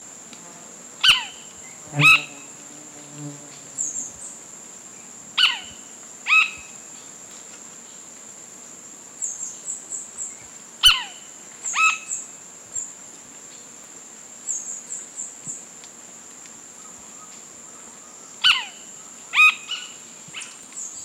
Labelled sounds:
Plain-crowned Spinetail (Synallaxis gujanensis)
- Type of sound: song
- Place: Rio Grande area, Bolivar 100 -, Venezuela
- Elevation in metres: 400
- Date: 2002-07-23 10:00